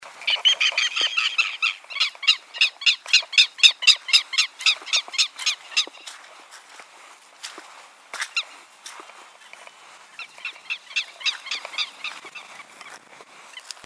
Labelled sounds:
Andean Lapwing (Vanellus resplendens)
- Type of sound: alarm call, flight call
- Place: La Paz Department, Bolivia
- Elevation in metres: 4000
- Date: 2008-09-20 08:30
- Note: Alarm calls as a pair took wing in response to my presence (as I walked towards them) in marshy puna